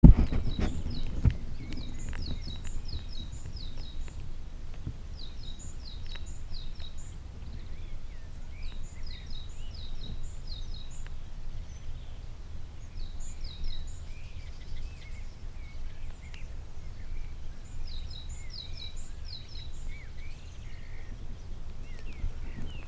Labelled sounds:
Great Tit (Parus major)
- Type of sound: song
- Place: lora del río, sevilla, andalucía, Spain
- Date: 2014-03-22